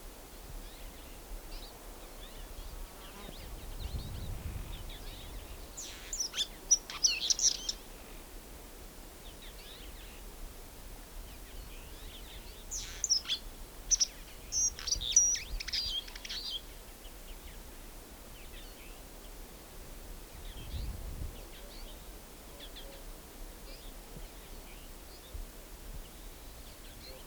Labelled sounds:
Przevalski's Redstart (Phoenicurus alaschanicus)
- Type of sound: song